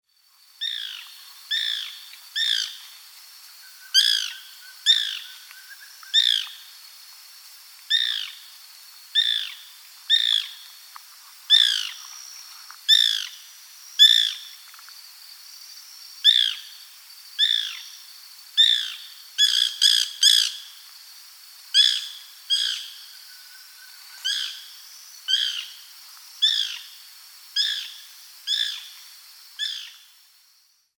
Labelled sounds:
White Woodpecker (Melanerpes candidus)
- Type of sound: song
- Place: Yacutinga Lodge-Andresito, Misiones, Argentina
- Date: 2005-08-14